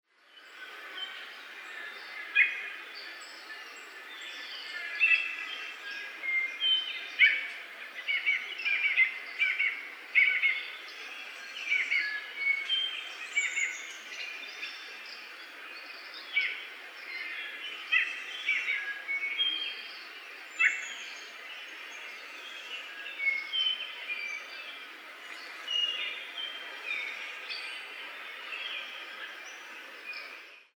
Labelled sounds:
Yellow-streaked Greenbul (Phyllastrephus flavostriatus)
- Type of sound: call
- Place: Mazumbai Forest Reserve, Tanga, Tanzania
- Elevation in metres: 1600
- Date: 2011-11-08 08:35